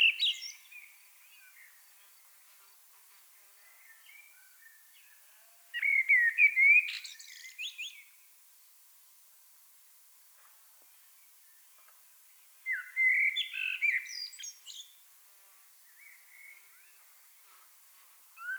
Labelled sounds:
Common Blackbird (Turdus merula)
- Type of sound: song